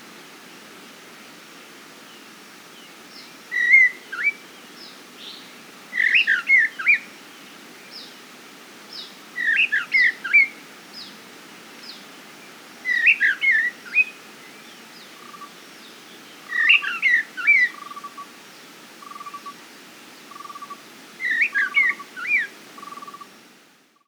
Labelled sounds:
Red-capped Robin-Chat (Cossypha natalensis)
- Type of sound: song